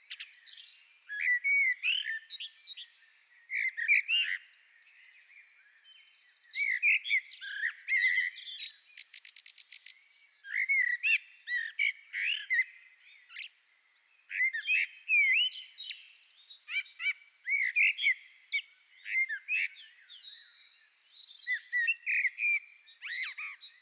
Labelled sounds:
Common Blackbird (Turdus merula)
- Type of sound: dawn song